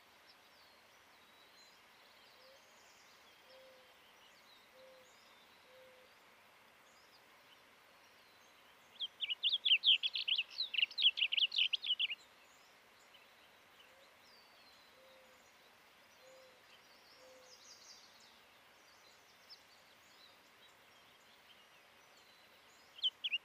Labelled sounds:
Blue Grosbeak (Passerina caerulea)